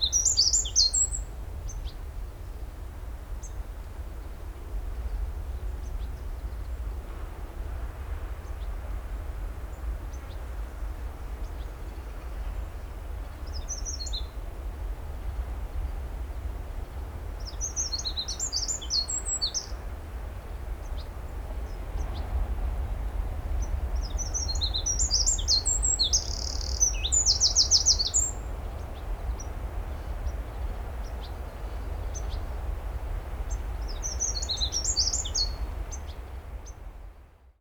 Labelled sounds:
Eurasian Wren (Troglodytes troglodytes)
- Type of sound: song